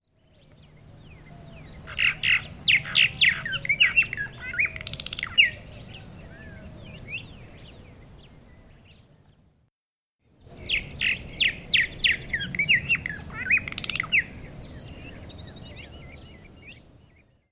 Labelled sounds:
Purple Martin (Progne subis)
- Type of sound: song
- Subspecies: hesperia
- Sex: male
- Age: adult
- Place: Tucson Mountain Park, Pima County, Arizona, United States
- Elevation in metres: 750
- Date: 2021-07-23 10:50
- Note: Two song phrases given about 90 seconds apart; interval shortened. Male singing from on top a saguaro near his nest; female perched next to him